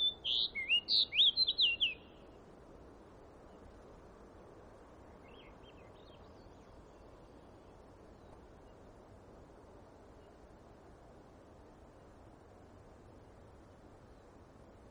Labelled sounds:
Red Fox Sparrow (Passerella iliaca)
- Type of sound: song
- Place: Narvak Lake North, Alaska, United States
- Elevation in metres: 186
- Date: 2014-06-26